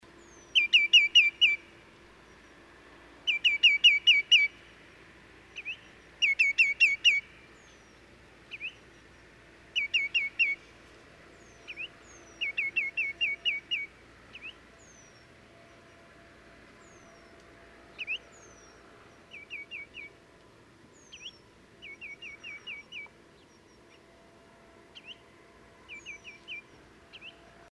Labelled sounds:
Common Greenshank (Tringa nebularia)
- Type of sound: flight call
- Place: Llacunes de Montral, Spain
- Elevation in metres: 240
- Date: 2019-08-23 08:30
- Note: Tringa erythropus call 0:05... Remiz pendulinus 0:14